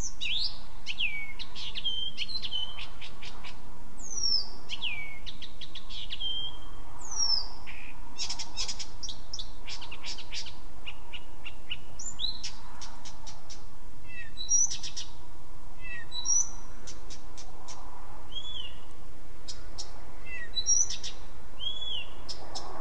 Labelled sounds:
Blyth's Reed Warbler (Acrocephalus dumetorum)
- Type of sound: song